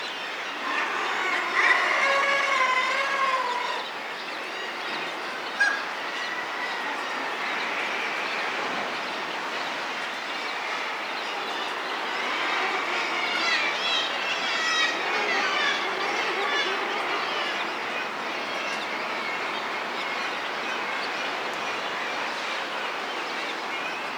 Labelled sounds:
Thick-billed Murre (Uria lomvia)
- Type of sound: call, song
- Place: Westfjords Region, Iceland
- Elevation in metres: 140
- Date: 2018-07-21 08:00